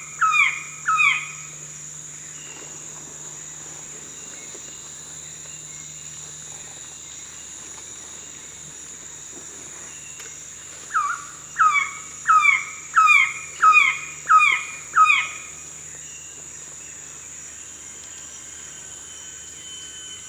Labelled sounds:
Red-naped Trogon (Harpactes kasumba)
- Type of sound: song